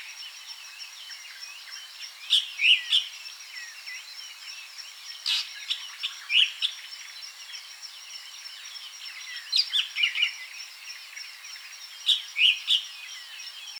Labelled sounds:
Fork-tailed Drongo (Dicrurus adsimilis)